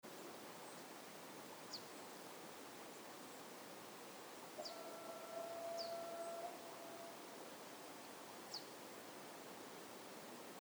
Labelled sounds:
Marsh Tit (Poecile palustris)
- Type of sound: call
- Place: Bobingen / Schwettinger -in Bayern, Germany
- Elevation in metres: 516
- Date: 2018-11-10